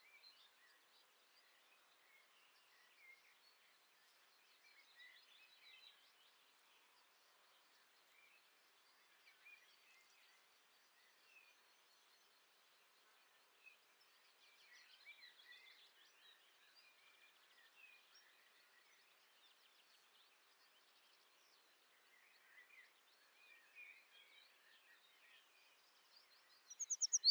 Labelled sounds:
Willow Warbler (Phylloscopus trochilus)
- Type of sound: song